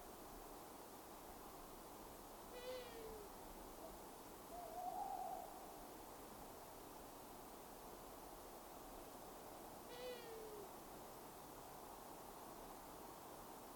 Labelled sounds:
Long-eared Owl (Asio otus)
- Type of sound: call